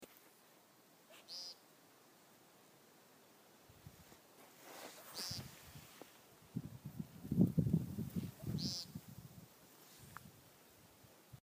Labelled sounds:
American Woodcock (Scolopax minor)
- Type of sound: call
- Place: Newton Hills SP, Lincoln Co., South Dakota, United States
- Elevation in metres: 400
- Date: 2012-04-06 20:27
- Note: Calling from the ground after display flight